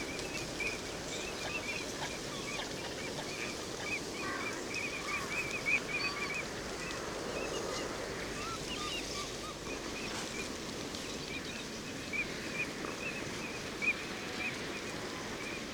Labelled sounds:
Northern Shoveler (Spatula clypeata)
- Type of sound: flight call
- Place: Saulgé, Vienne, Aquitaine-Limousin-Poitou-Charentes, France
- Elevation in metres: 130
- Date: 2021-01-17 09:00